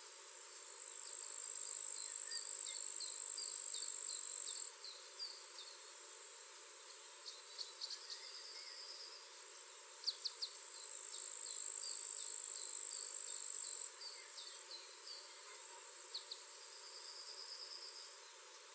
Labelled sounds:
Common Chiffchaff (Phylloscopus collybita)
- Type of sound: song